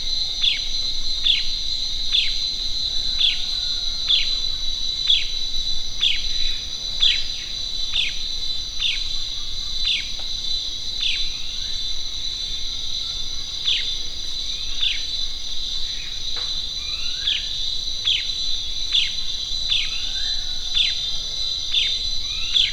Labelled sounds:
Boat-billed Flycatcher (Megarynchus pitangua)
- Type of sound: dawn song